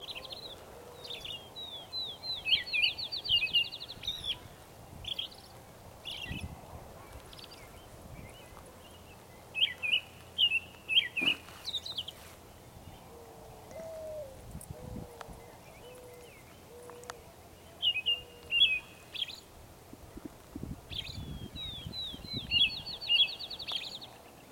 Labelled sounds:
Field Sparrow (Spizella pusilla)
- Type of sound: song
- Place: Peterborough, Peterborough County, Ontario, Canada
- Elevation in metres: 220
- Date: 2015-04-25 07:30